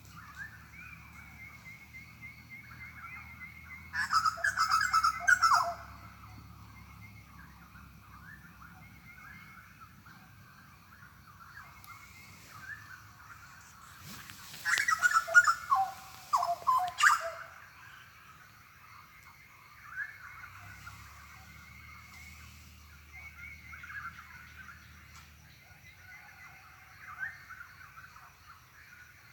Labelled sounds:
Silver-backed Butcherbird (Cracticus argenteus)
- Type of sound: dawn song